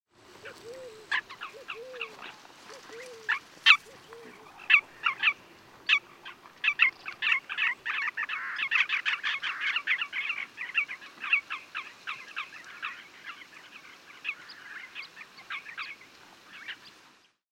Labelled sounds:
Northern Carmine Bee-eater (Merops nubicus)
- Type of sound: call
- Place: Bilen Lodge area, Ethiopia
- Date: 2015-12-06 17:00